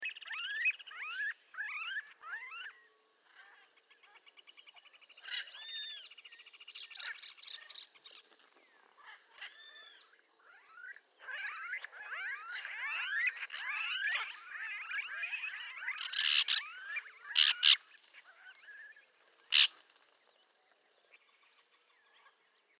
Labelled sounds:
Smooth-billed Ani (Crotophaga ani)
- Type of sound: call
- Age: adult
- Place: Barba Azul Nature Reserve, Beni, Bolivia
- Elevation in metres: 150
- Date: 2021-11-12 06:25
- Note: calls in flight; about eight birds in flight